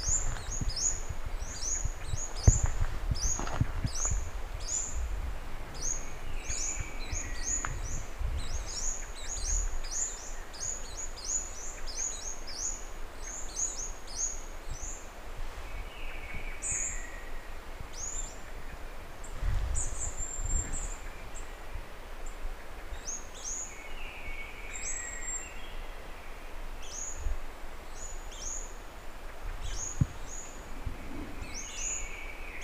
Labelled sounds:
Madeira Firecrest (Regulus madeirensis)
- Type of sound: call